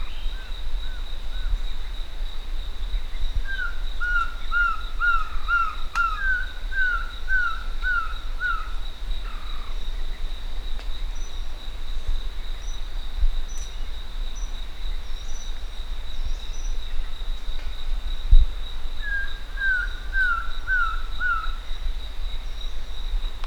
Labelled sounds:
Black-throated Trogon (Trogon rufus)